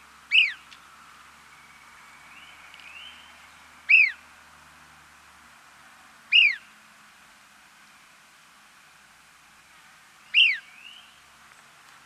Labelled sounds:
White-crested Elaenia (Elaenia albiceps)
- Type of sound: call